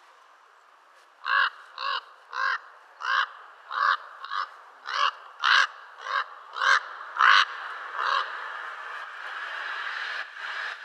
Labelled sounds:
Northern Raven (Corvus corax)